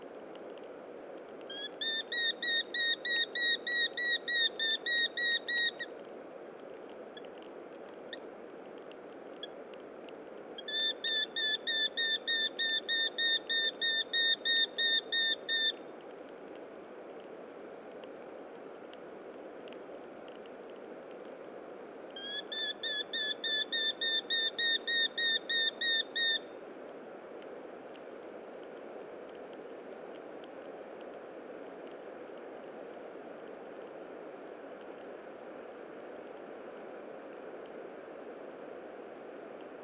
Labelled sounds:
Eurasian Hobby (Falco subbuteo)
- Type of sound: call
- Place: Ala Archa NP, Chuy Province, Kyrgyzstan
- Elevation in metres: 2500
- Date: 2015-05-18 19:31